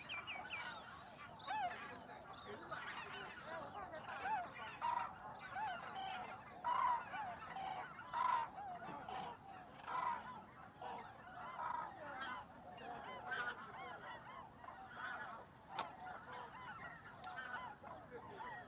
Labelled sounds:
Tundra Swan (Cygnus columbianus)
- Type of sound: call